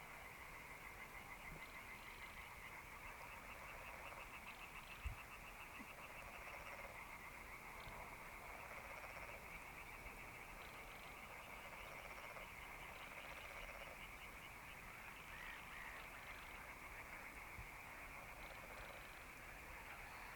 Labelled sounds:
Baillon's Crake (Zapornia pusilla)
- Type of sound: song